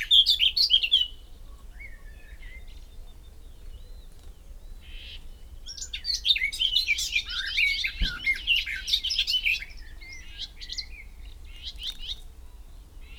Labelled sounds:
Garden Warbler (Sylvia borin)
- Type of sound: song